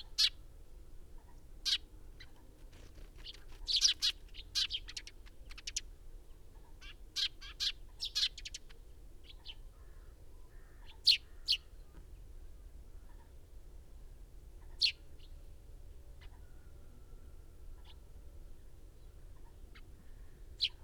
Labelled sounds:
Eurasian Tree Sparrow (Passer montanus)
- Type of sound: call